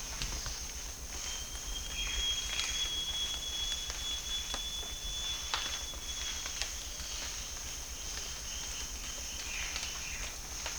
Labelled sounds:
Great Black Hawk (Buteogallus urubitinga)
- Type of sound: call
- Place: Cristalino Jungle Lodge, MT, Brazil
- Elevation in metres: 240
- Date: 2004-04-30
- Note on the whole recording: Previously published on AVoCet as AV10071. Certainty: 100%. ID determined by: seen after this cut. GPS: Google Earth